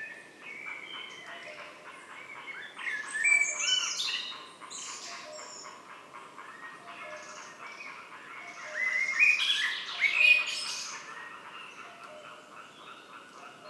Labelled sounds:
Common Blackbird (Turdus merula)
- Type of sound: song